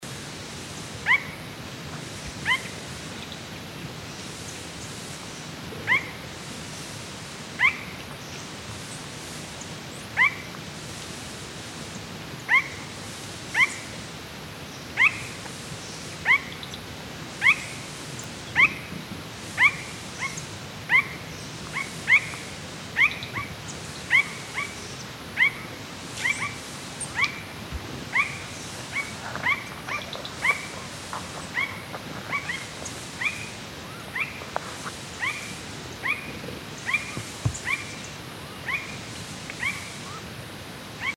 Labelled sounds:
Blackish Tapaculo (Scytalopus latrans)
- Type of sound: call
- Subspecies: subcinereus
- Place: Azuay: Cebadillas 8 km SSE Pucará, Ecuador
- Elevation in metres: 2000
- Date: 1998-11-22 06:15